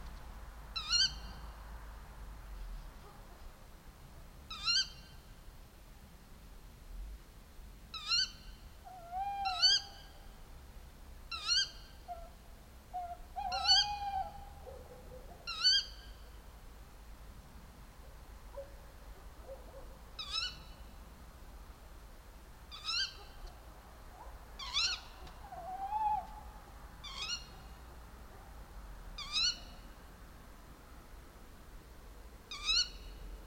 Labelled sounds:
Tawny Owl (Strix aluco)
- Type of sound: call, song
- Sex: female, male
- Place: Gmina Pieniężno (near Kajnity), braniewski, warmińsko-mazurskie, Poland
- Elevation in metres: 80
- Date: 2015-03-28 21:00